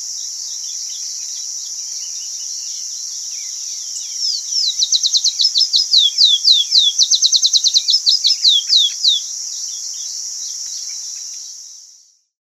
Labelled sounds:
Field Sparrow (Spizella pusilla)
- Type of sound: dawn song